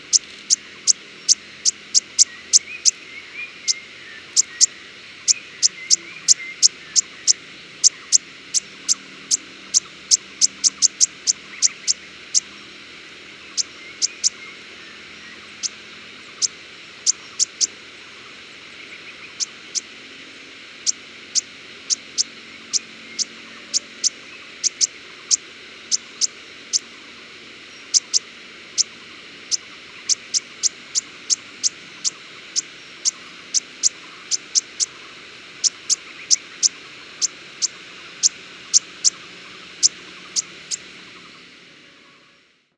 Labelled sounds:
Black-throated Sunbird (Aethopyga saturata)
- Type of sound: call